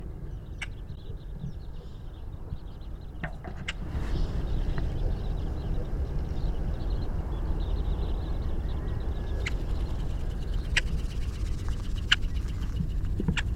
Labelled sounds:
Great-tailed Grackle (Quiscalus mexicanus)
- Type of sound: call, flight call
- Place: Topolobampo, Ahome, Sinaloa, Mexico
- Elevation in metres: 0
- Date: 2020-01-08 08:00